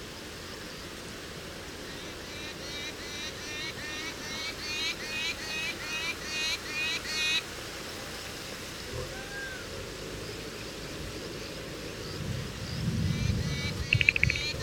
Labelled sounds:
Lesser Florican (Sypheotides indicus)